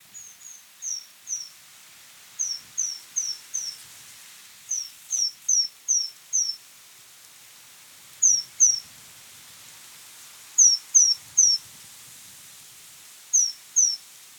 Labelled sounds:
Chestnut-rumped Thornbill (Acanthiza uropygialis)
- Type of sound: call
- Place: Mount Hope, Cobar Shire Council, New South Wales, Australia
- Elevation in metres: 180
- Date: 2017-09-14 16:00
- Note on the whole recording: Individual calling while feeding. Mallee